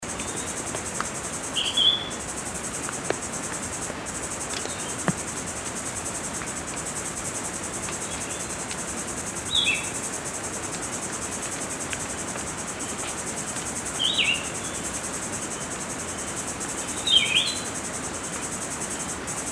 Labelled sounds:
Andean Solitaire (Myadestes ralloides)
- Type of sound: song
- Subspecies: venezuelensis
- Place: Zamora-Chinchipe: Reserva Tapichalaca, near Q. Cristopher Parson, Ecuador
- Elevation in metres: 1900
- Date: 2004-02-06 06:00